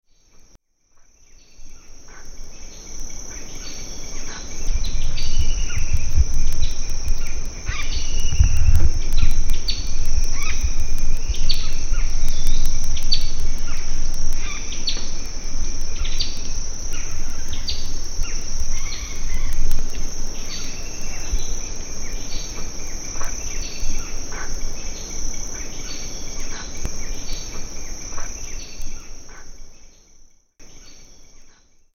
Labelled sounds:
Guianan Tyrannulet (Zimmerius acer)
- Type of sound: call
- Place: Presidente Figueiredo, Amazonas, Brazil
- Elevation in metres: 50
- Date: 2010-07-23 09:00